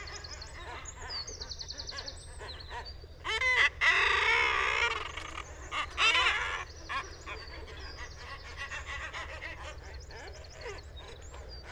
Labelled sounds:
Common Murre (Uria aalge)
- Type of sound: call
- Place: Wicklow, County Wicklow, Ireland
- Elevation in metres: 0
- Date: 2022-05-03 5:30